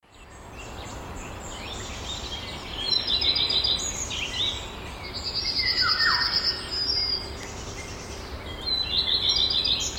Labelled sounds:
Eurasian Golden Oriole (Oriolus oriolus)
- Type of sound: song
- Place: Berlin, Berlin, Germany
- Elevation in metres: 70
- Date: 2014-05-10 00:00